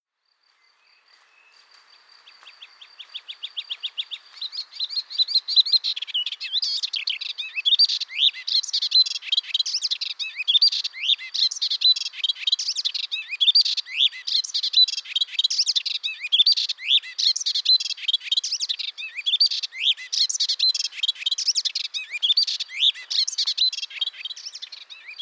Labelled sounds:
Melodious Warbler (Hippolais polyglotta)
- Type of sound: song
- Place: Weert, Weert, Limburg, Netherlands
- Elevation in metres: 40
- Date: 2021-06-02 14:49